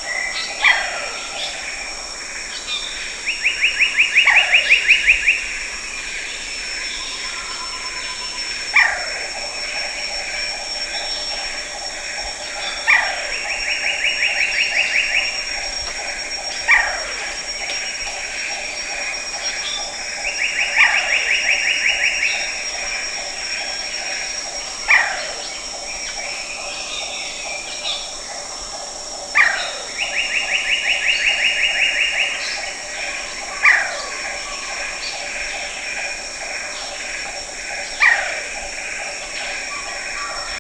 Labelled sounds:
Bornean Banded Pitta (Hydrornis schwaneri)
- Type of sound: call